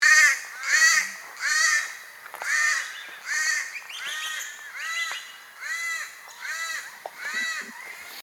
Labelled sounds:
Cuban Palm Crow (Corvus minutus)
- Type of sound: call
- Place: Finca La Belen, Camaguey, Cuba
- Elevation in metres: 120
- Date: 2023-01-20 07:30
- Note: About 20m away in palm savanna